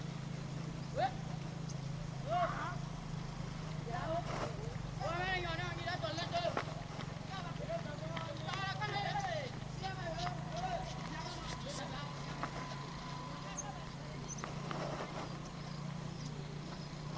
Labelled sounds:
Yellow Penduline Tit (Anthoscopus parvulus)
- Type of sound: call
- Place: Tono Dam, Ghana
- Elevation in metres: 180
- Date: 2017-04-14 17:00
- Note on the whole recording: 3 birds feeding in a thorn bush, my first record from Ghana